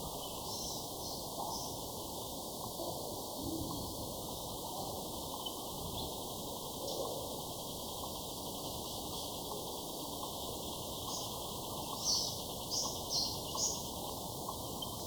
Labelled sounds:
White-tailed Crested Flycatcher (Elminia albonotata)
- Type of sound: call